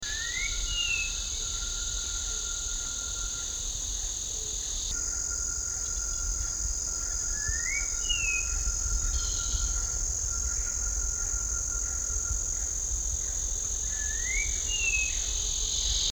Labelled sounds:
Fire-crested Alethe (Alethe castanea)
- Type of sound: call
- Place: Semuliki Forest NP, Uganda
- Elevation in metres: 600
- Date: 2009-08-04 09:30